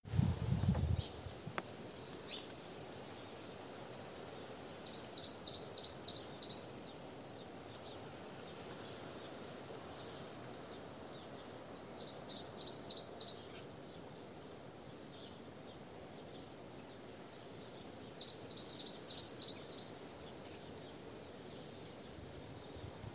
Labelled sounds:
Coal Tit (Periparus ater)
- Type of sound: song
- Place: Cuenca Alta del Manzanares (near Soto del Real), Madrid, Comunidad de Madrid, Spain
- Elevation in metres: 950
- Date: 2020-05-01 16:22
- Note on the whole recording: Grabado en urbanización de baja densidad de población con abundante arbolado